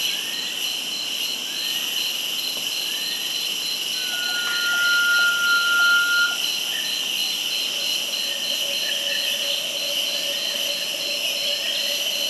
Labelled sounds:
Blue-banded Pitta (Erythropitta arquata)
- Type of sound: song